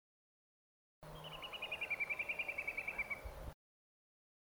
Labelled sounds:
Little Grebe (Tachybaptus ruficollis)
- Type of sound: song
- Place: Gmina Kórnik (near Runowo), Poznański, wielkopolskie, Poland
- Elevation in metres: 80
- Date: 2020-04-07 18:30